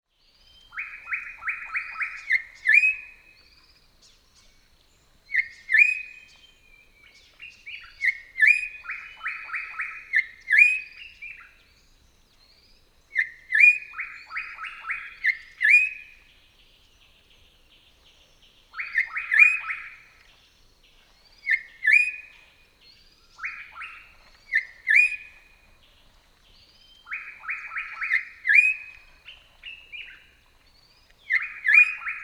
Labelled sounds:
Doherty's Bushshrike (Telophorus dohertyi)
- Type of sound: song
- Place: Ruhija, Bwindi Impenetrable Forest, Kisoro, Western Region, Uganda
- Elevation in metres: 2400
- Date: 2018-07-31 07:40